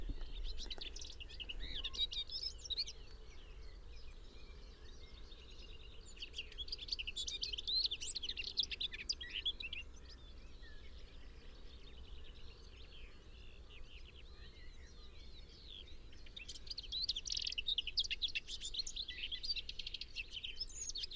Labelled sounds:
Lesser Whitethroat (Curruca curruca)
- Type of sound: song
- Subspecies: curruca
- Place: Ryedale District, (near West Lutton), North Yorkshire, England, United Kingdom
- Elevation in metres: 100
- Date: 2019-05-01 07:05